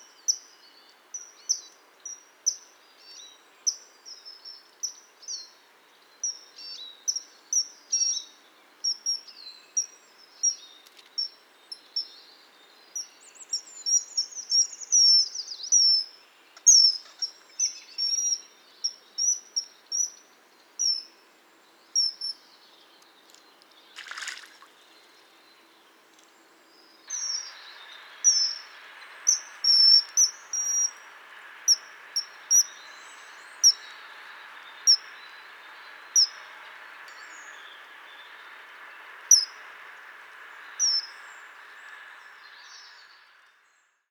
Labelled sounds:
Common Kingfisher (Alcedo atthis)
- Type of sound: song